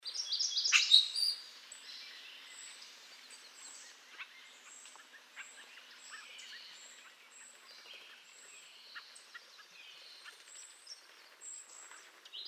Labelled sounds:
Canada Jay (Perisoreus canadensis)
- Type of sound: call
- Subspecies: albescens
- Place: Moberly Lake Provincial Park, near Chetwynd, British Columbia, Canada
- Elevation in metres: 700
- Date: 2014-06-20 06:58
- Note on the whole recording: includes very soft, chattering calls, best audible from around 0:04 to 0:10, and continuing, with occasional loud calls, e.g., 0:53